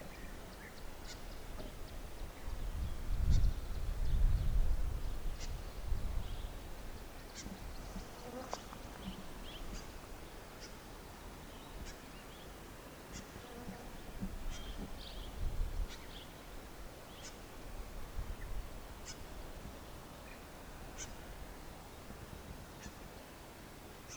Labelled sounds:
Gurney's Sugarbird (Promerops gurneyi)
- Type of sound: call